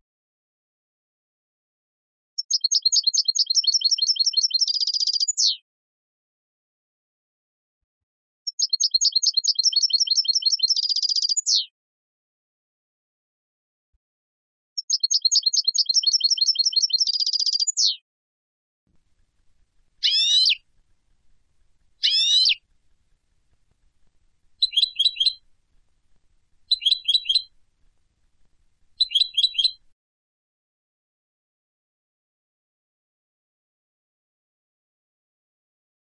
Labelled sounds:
European Goldfinch (Carduelis carduelis)
- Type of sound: song